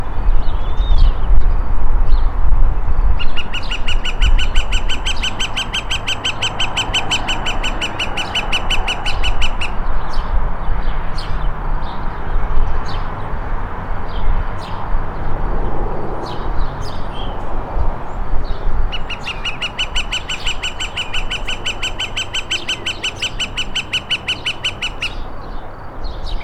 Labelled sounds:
Northern Flicker (Colaptes auratus)
- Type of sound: call
- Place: North Shields Pond, Fort Collins, Larimer Cty, Colorado, United States
- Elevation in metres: 1523
- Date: 2012-04-25 09:05